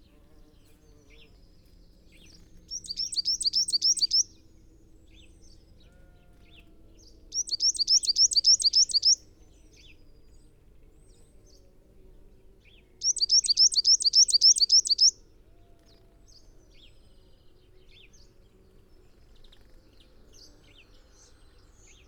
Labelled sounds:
Coal Tit (Periparus ater)
- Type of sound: call